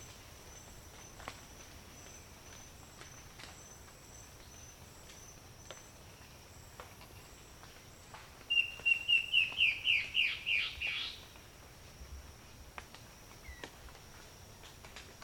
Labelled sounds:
Guianan Warbling Antbird (Hypocnemis cantator)